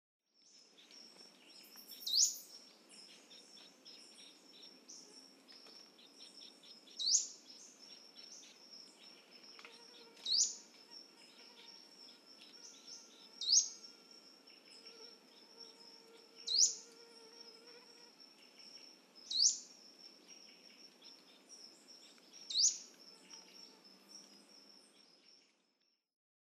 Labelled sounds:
Plain Xenops (Xenops minutus)
- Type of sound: call
- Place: Bertioga, Bertioga, São Paulo, Brazil
- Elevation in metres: 10
- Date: 2015-02-07 13:36